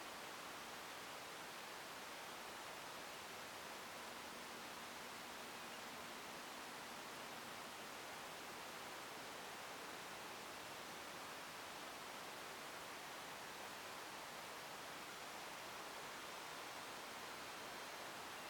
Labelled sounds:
Common Ringed Plover (Charadrius hiaticula)
- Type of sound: flight call, nocturnal flight call
- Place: Great Britain (near Wallington), Greater London, England, United Kingdom
- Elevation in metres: 80
- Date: 2020-09-19 02:53